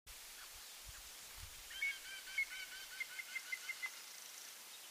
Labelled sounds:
Iberian Green Woodpecker (Picus sharpei)
- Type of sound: song
- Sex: male
- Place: cortijo los quejigares, sierra de las nieves, málaga, andalucía, Spain
- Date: 2016-02-02